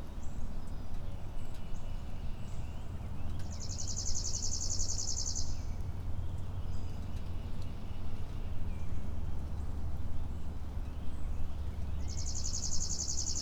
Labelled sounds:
Chipping Sparrow (Spizella passerina)
- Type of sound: song